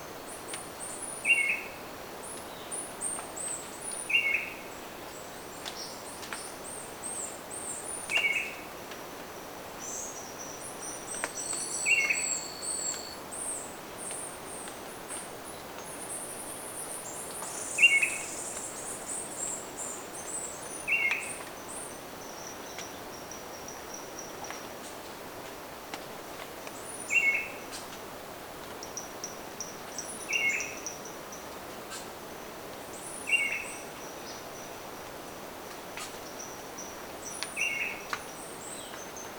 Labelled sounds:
Grey-breasted Wood Wren (Henicorhina leucophrys)
- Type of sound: call